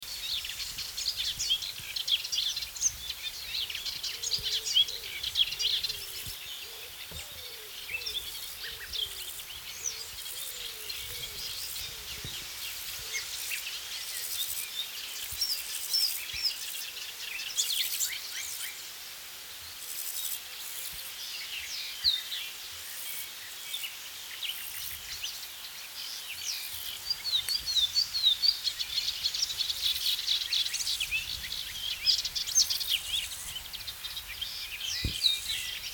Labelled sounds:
Melodious Warbler (Hippolais polyglotta)
- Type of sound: song
- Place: Tierra de Alba, Salamanca (near Alba de Tormes), Salamanca, Castilla y León, Spain
- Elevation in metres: 800
- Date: 2022-06-04 10:30